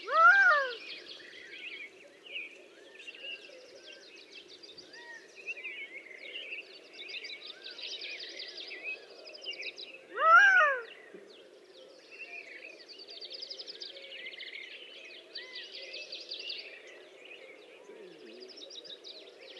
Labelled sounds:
Gambel's Quail (Callipepla gambelii)
- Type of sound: call